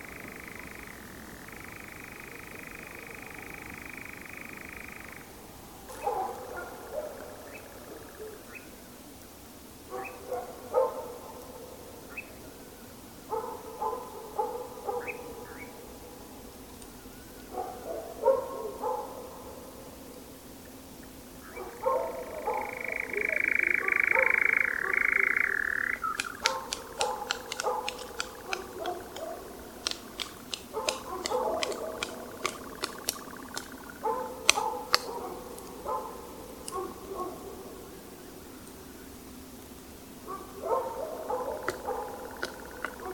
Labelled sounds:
European Nightjar (Caprimulgus europaeus)